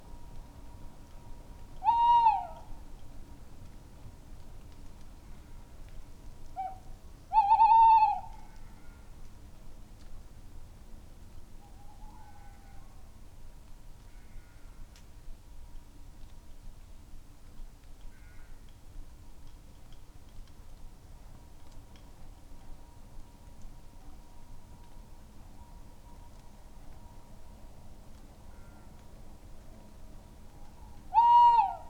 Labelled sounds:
Tawny Owl (Strix aluco)
- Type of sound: call, song
- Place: Ryedale District, (near Helperthorpe), North Yorkshire, England, United Kingdom
- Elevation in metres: 70
- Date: 2019-05-18 00:00